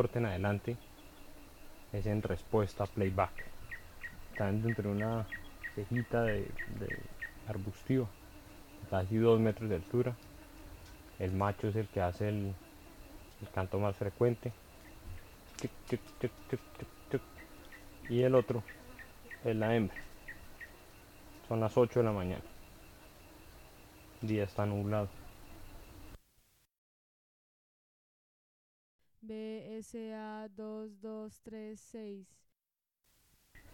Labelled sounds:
Southern White-fringed Antwren (Formicivora grisea)